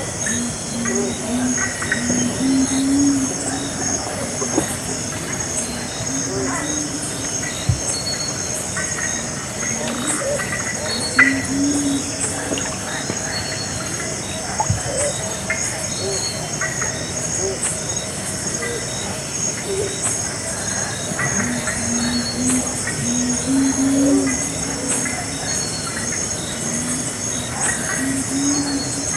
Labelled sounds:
Nocturnal Curassow (Nothocrax urumutum)
- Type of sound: song